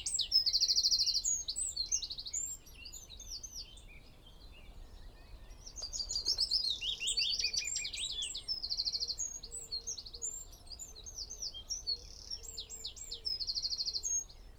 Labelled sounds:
Willow Warbler (Phylloscopus trochilus)
- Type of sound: song